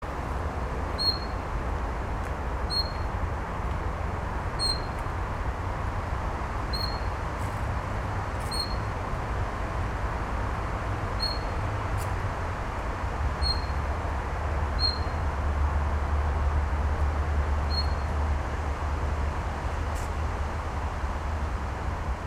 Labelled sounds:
Thrush Nightingale (Luscinia luscinia)
- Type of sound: alarm call
- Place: Botanicheskiy sad (near Cheboksary), Gorod Cheboksary, Chuvashia Republic, Russian Federation
- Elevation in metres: 180
- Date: 2019-06-25 16:30